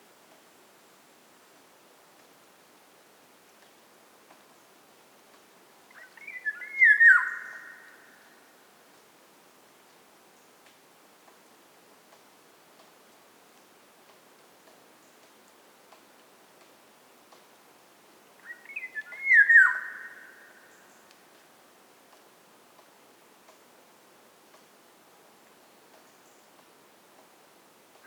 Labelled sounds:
Eurasian Golden Oriole (Oriolus oriolus)